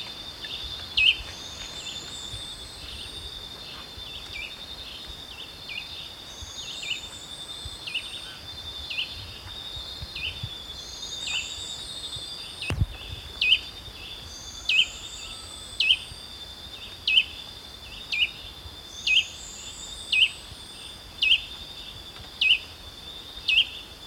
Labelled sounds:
Olive-chested Flycatcher (Myiophobus cryptoxanthus)
- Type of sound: dawn song